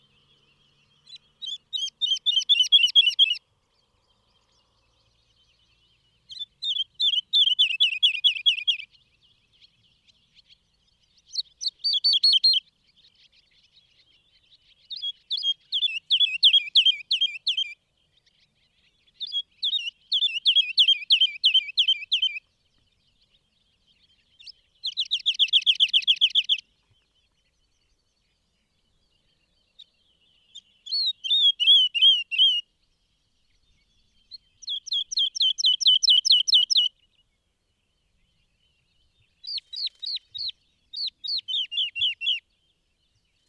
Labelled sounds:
Woodlark (Lullula arborea)
- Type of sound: song
- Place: Comuna Racoș, Județul Brașov, Romania
- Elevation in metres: 750
- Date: 2015-04-30 10:56